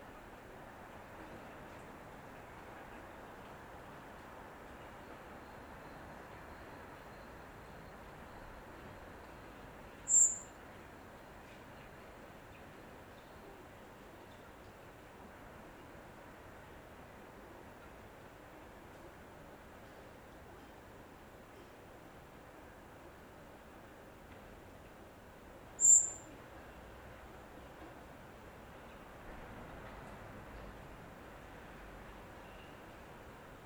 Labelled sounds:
Grey-backed Thrush (Turdus hortulorum)
- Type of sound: call